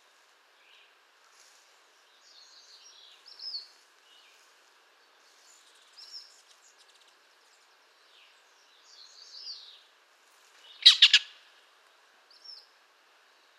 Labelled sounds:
Eared Quetzal (Euptilotis neoxenus)